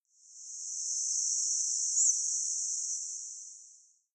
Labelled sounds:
Hawfinch (Coccothraustes coccothraustes)
- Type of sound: flight call
- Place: Tychy Hetmańska (near Tychy), Tychy, śląskie, Poland
- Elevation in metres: 260
- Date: 2019-04-08 22:00
- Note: Nocturnal recording in the city, high and low pass filters, ZOOM H1n